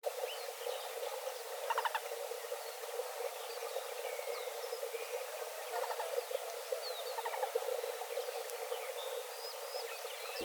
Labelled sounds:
Pallid Harrier (Circus macrourus)
- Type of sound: flight call
- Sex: male
- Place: Ayteke Bi District, Aktobe, Kazakhstan
- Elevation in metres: 240
- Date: 2014-05-17 14:00